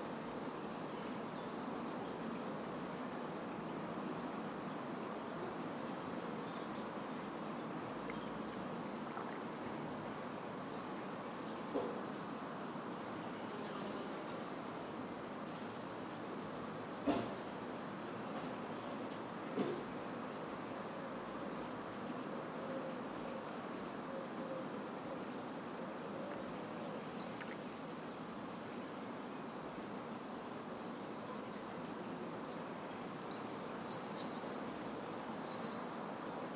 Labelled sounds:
Common Swift (Apus apus)
- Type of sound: call